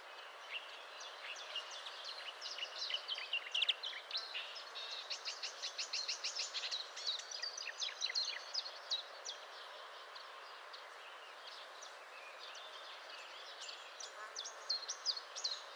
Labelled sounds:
Marsh Warbler (Acrocephalus palustris)
- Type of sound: song